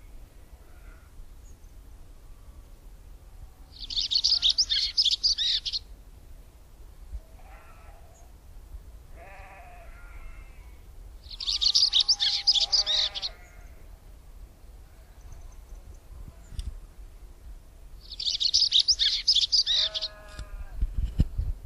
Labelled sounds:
Przevalski's Finch (Urocynchramus pylzowi)
- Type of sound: song